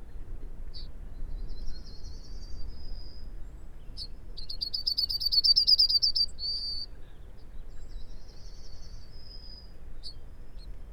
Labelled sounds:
Yellowhammer (Emberiza citrinella)
- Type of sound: song